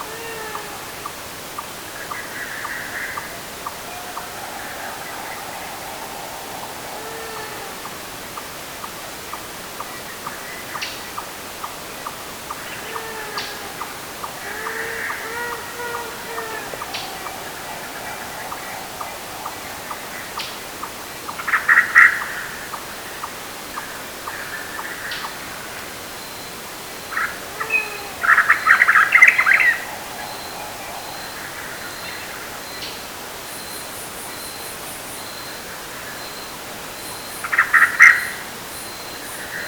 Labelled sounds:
Little Greenbul (Eurillas virens)
- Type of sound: song